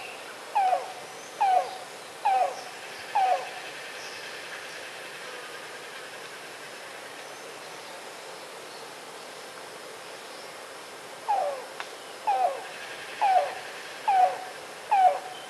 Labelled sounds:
Pearly-breasted Cuckoo (Coccyzus euleri)
- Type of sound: song